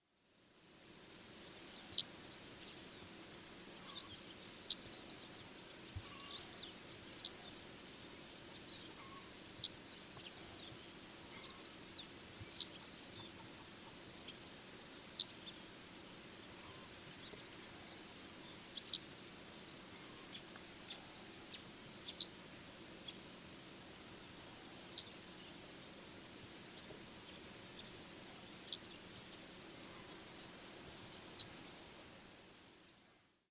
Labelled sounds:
Western Yellow Wagtail (Motacilla flava)
- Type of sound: call
- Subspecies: cinereocapilla
- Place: Sant'Omero, TE, Italy
- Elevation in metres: 110
- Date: 2017-04-03 13:30
- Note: A pair on its breeding ground, a large meadow